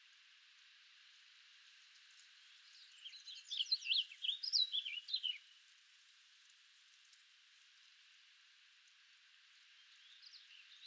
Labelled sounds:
Warbling Vireo (Vireo gilvus)
- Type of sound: song